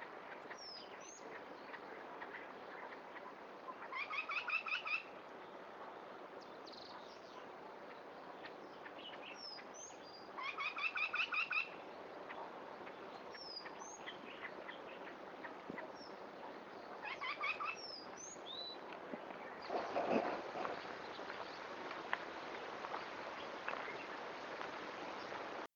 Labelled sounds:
Red-throated Wryneck (Jynx ruficollis)
- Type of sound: call